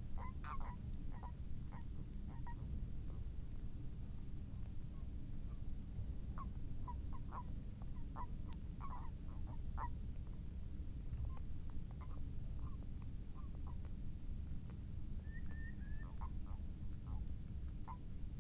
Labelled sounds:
Common Toad (Bufo bufo)
- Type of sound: advertisement call